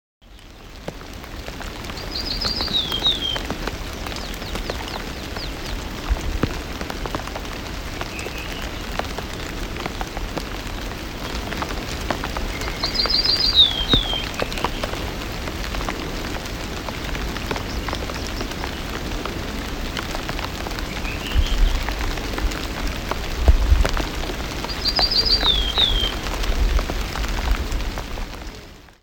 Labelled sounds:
Ortolan Bunting (Emberiza hortulana)
- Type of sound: song
- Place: Långviken, Trehörningsjö, Västernorrlands län, Sweden
- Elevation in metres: 190
- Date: 2023-06-03 08:40